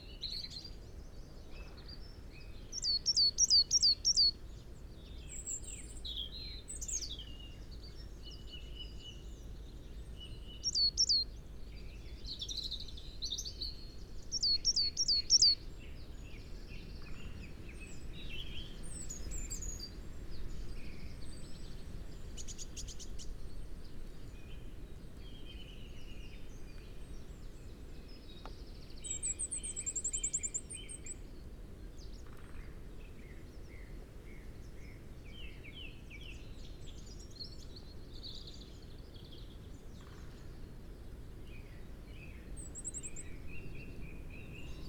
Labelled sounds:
Coal Tit (Periparus ater)
- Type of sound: call
- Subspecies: britannicus
- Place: Ryedale District, (near West Lutton), North Yorkshire, England, United Kingdom
- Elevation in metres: 100
- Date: 2019-03-22 07:10